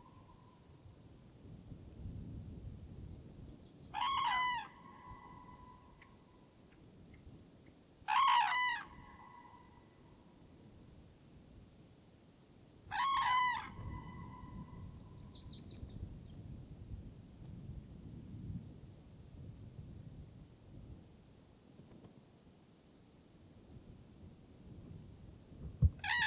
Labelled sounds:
Common Crane (Grus grus)
- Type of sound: flight call